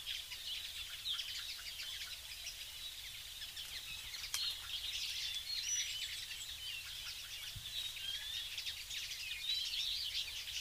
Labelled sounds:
Common Linnet (Linaria cannabina)